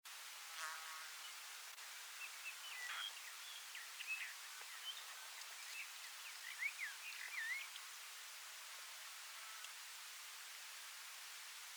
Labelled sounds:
Grey Thrasher (Toxostoma cinereum)
- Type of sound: song
- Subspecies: mearnsi
- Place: Mesa la Pitahaya, Mexico
- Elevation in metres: 300
- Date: 2001-03-04 11:30
- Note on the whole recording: 3rd recording of this individual, now giving whisper song